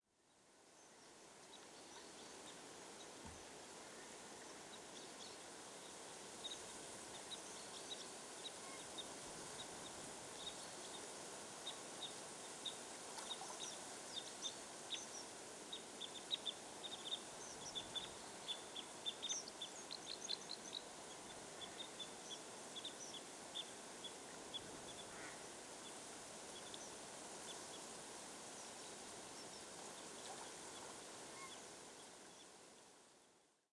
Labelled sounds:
Parrot Crossbill (Loxia pytyopsittacus)
- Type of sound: call, flight call
- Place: Robertsfors Ö, Robertsfors Municipality, Västerbottens län, Sweden
- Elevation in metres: 0
- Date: 2023-08-23 08:00